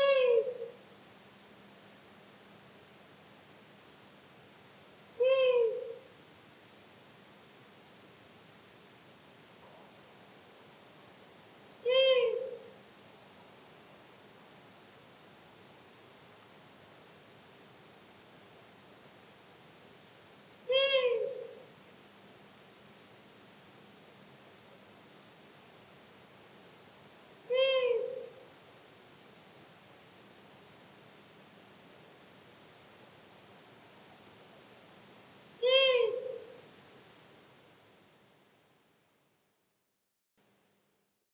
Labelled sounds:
Long-eared Owl (Asio otus)
- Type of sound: song